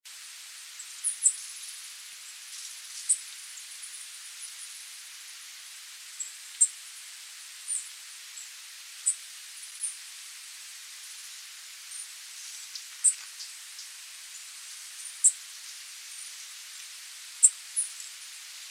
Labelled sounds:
Bolivian Brushfinch (Atlapetes rufinucha)
- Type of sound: begging call, call
- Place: Locotal, La Siberia, Santa Cruz, Bolivia
- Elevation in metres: 2500
- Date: 2021-02-21 11:51
- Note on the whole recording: DCB 825-2a